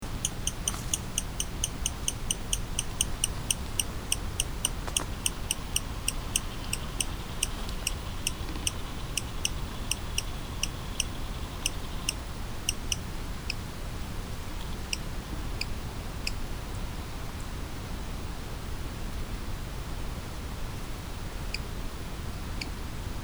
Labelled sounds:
Purple-throated Sunangel (Heliangelus viola)
- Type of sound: song
- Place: Bosque Paja Blanca, Chotas, Cajamarca, Peru
- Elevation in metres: 2500
- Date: 2008-08-05 8:00
- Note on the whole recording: elevation approximate